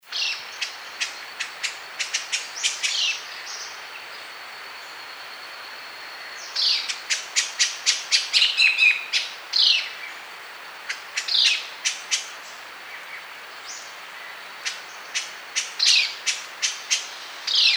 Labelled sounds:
Red-crowned Ant Tanager (Habia rubica)
- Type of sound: two different calls
- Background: Philydor atricapillus (two different calls)
- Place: Ubatuba, SP. Corcovado, Brazil
- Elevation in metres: 20
- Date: 1999-09-05 07:48